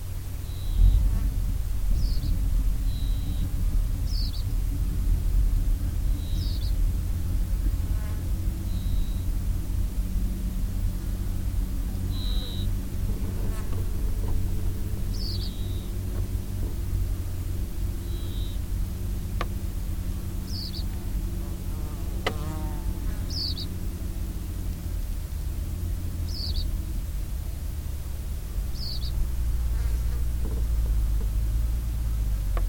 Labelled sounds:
Pink-billed Lark (Spizocorys conirostris)